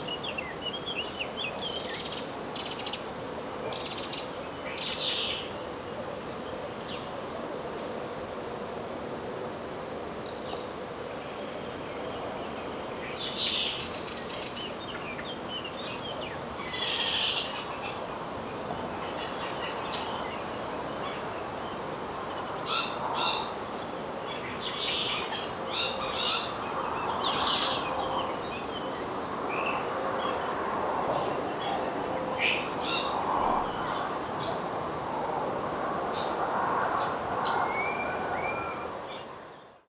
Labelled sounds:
Common Firecrest (Regulus ignicapilla)
- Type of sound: call
- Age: juvenile
- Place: Ribeira da Assêca - Ponte São Domingos, Tavira, Faro, Portugal
- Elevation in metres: 10
- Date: 2022-07-11 06:38